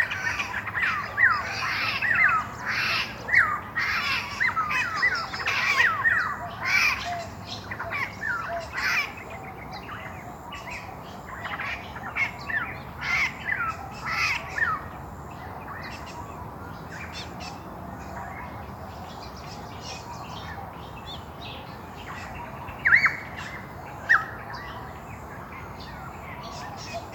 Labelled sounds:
Little Friarbird (Philemon citreogularis)
- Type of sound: song